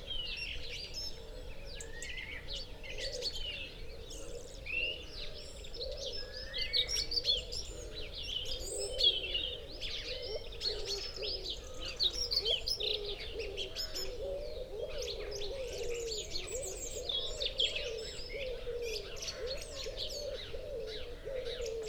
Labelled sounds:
Dunnock (Prunella modularis)